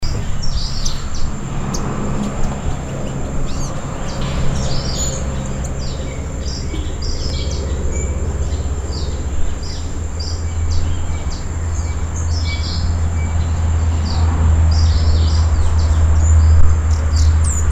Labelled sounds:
Scaly-breasted Hummingbird (Phaeochroa cuvierii)
- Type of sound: song
- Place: La Tirimbina Biological Station, La Virgen de Sarapiqui, Heredia, Costa Rica
- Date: 2010-06-16 7:06